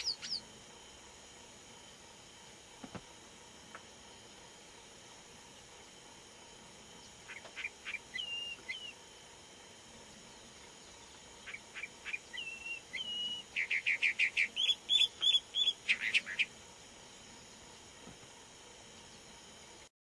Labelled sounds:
Chalk-browed Mockingbird (Mimus saturninus)
- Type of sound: song